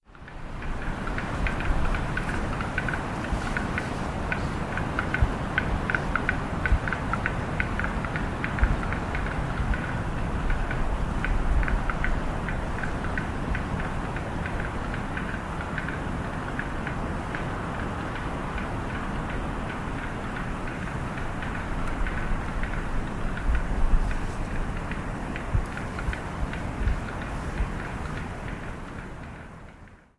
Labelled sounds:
Black-billed Capercaillie (Tetrao urogalloides)
- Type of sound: call
- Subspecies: parvirostris
- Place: Mongonmorit, Tov, Mongolia
- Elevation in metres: 2000
- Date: 2013-05-08 10:30